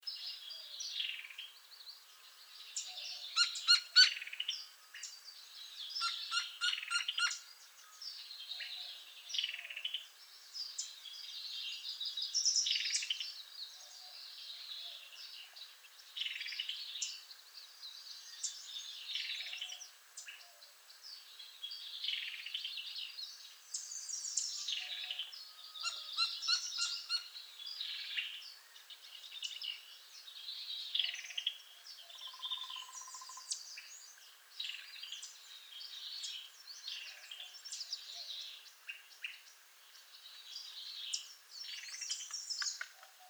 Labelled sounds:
Summer Tanager (Piranga rubra)
- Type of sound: call
- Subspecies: cooperi
- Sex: male, uncertain
- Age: adult
- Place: San Bernardino National Wildlife Refuge, Cochise County, Arizona, United States
- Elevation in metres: 1100
- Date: 2020-04-20 08:54
- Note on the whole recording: purring calls from undetermined member of a pair (B), then, interval shortened at 0:45, adult male perched 2/3 of the way up in a cottonwood tree giving standard calls (A); individual(s) no 2 recorded today